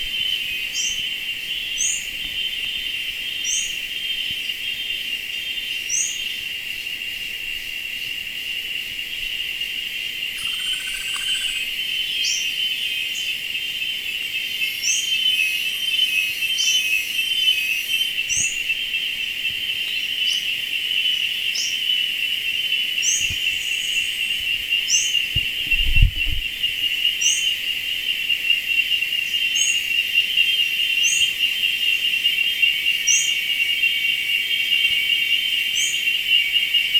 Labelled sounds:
Flame-crested Tanager (Loriotus cristatus)
- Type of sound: call
- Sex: male
- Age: adult
- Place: Taquaral de Goiás, Taquaral de Goiás, Goiás, Brazil
- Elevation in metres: 750
- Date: 2021-10-21 9:10